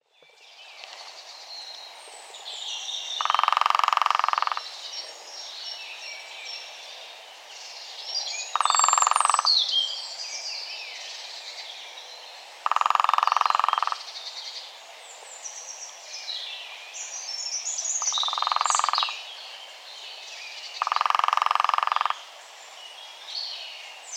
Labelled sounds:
Lesser Spotted Woodpecker (Dryobates minor)
- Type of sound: drumming
- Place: Parigné-l'Évêque, Sarthe, Pays de la Loire, France
- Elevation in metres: 90
- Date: 2024-02-17 15:00